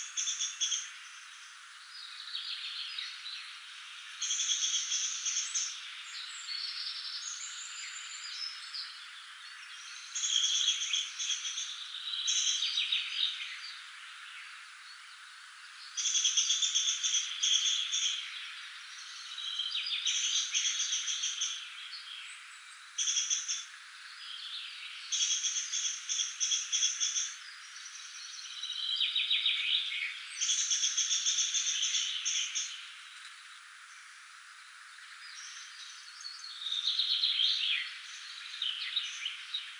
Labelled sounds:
Song Thrush (Turdus philomelos)